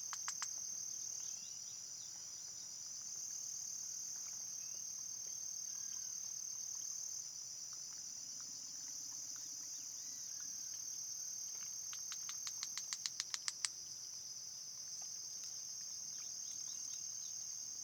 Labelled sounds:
Wren-like Rushbird (Phleocryptes melanops)
- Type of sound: song